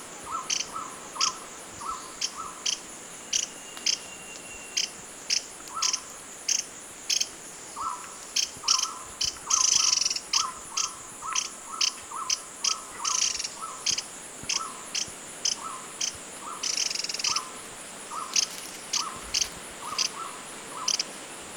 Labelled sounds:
Slaty-bellied Tesia (Tesia olivea)
- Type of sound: call